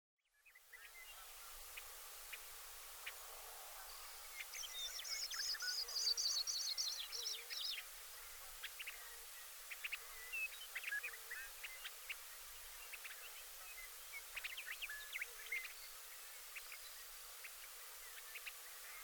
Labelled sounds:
Sprague's Pipit (Anthus spragueii)
- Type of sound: song
- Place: Lostwood NWR, ND, United States
- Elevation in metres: 700
- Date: 2007-05-27 07:15